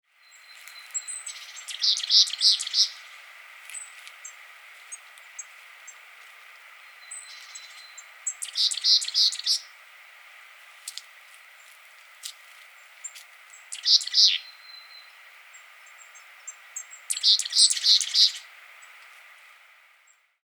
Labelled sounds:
Willow Tit (Poecile montanus)
- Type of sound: call
- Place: Gmina Lipowiec Kościelny, Mława County, Masovian Voivodeship, Poland
- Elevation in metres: 160
- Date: 2014-02-25 11:30